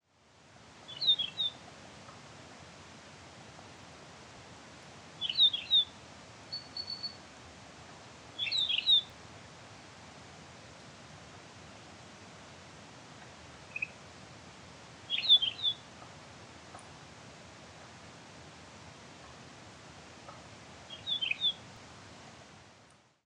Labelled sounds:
Pine Grosbeak (Pinicola enucleator)
- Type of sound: flight call
- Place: Överrödå, Umeå, Västerbottens län, Sweden
- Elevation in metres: 280
- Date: 2024-02-18 08:00
- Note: SNR 37dB (ISO/ITU)